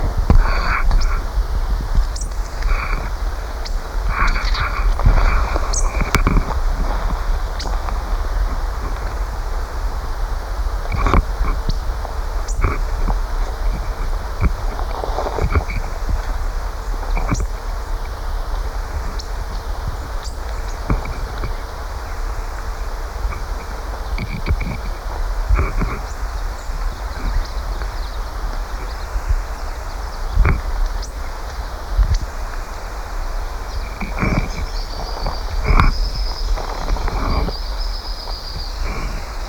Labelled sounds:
Scarlet-bellied Mountain Tanager (Anisognathus igniventris)
- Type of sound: call
- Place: Yanacocha Reserve, Pichincha, Ecuador
- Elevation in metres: 3500
- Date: 1996-11-10